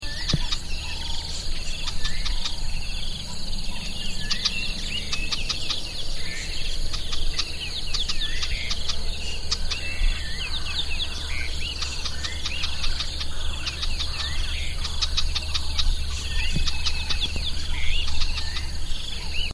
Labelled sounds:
Red-backed Shrike (Lanius collurio)
- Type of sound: call
- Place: Nylsvley Nature Reserve, South Africa
- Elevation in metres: 1110
- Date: 2009-12-21 05:36